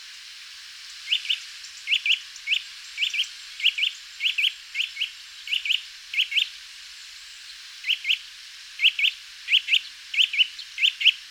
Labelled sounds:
Eurasian Nuthatch (Sitta europaea)
- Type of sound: call
- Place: Toulouse, Haute-Garonne, Occitanie, France
- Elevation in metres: 150
- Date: 2018-03-28 11:00